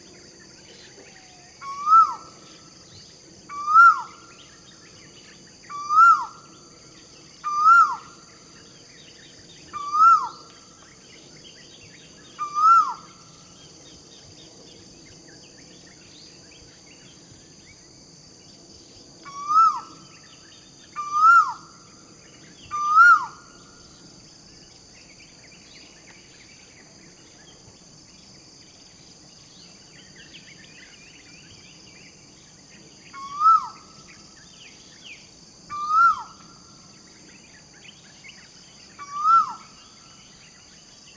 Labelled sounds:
Asian Koel (Eudynamys scolopaceus)
- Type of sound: song
- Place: Kuala Selangor, Selangor., Malaysia
- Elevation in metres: 10
- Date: 2023-03-02 08:30